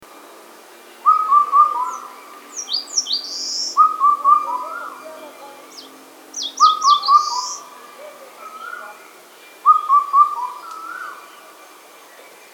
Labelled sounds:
Indian Cuckoo (Cuculus micropterus)
- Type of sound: song
- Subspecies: micropterus
- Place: Hanzhong Shi, Shaanxi Sheng, China
- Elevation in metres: 650
- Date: 2016-05-16 08:30